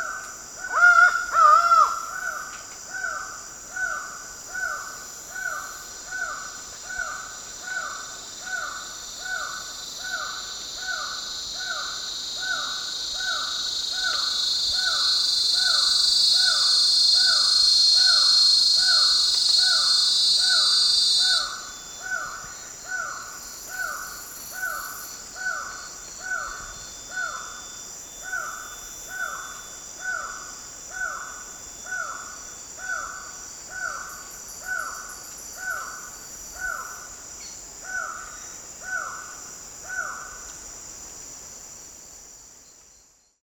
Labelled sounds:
Laughing Falcon (Herpetotheres cachinnans)
- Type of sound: song?